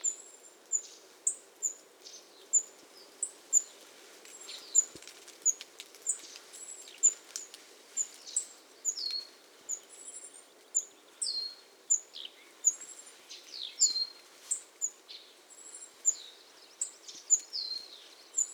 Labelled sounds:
Black-faced Bunting (Emberiza spodocephala)